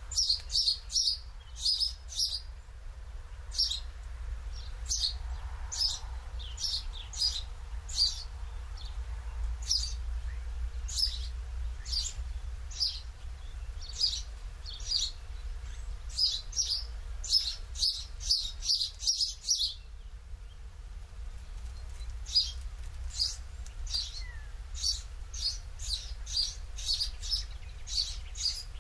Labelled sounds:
House Sparrow (Passer domesticus)
- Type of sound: song